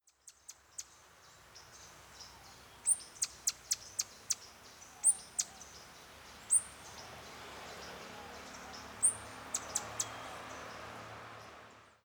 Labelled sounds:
Stripe-headed Sparrow (Peucaea ruficauda)
- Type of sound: call
- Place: Chomes, Provincia de Puntarenas, Costa Rica
- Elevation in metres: 0
- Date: 2017-11-19 13:30